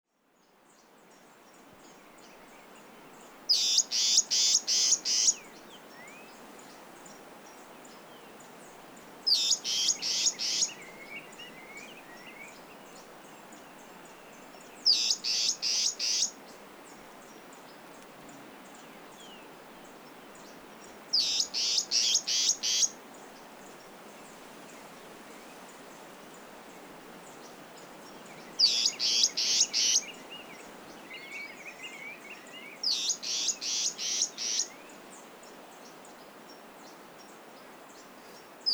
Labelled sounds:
Rufous-tailed Antbird (Drymophila genei)
- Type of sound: canto
- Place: PARNA do Caparaó - Cachoeira do Aurélio, Dores do Rio Preto-ES, Espírito Santo, Brazil
- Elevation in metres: 1420
- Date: 2017-10-21 08:30
- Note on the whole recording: remarks:Macho adulto; habitat:Mata Atlântica; recorder:Sony PCM-M10; microphone:Sennheiser ME-066; volume setting:6.; weather:Ensolarado